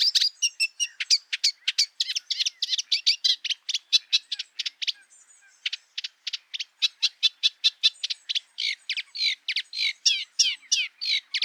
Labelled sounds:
Eurasian Reed Warbler (Acrocephalus scirpaceus)
- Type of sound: song